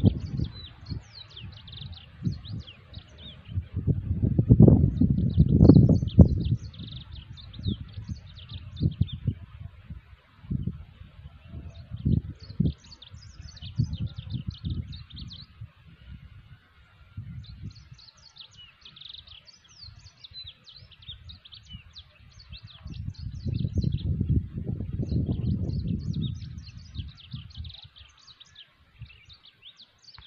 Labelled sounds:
Reichenow's Seedeater (Crithagra reichenowi)
- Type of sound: song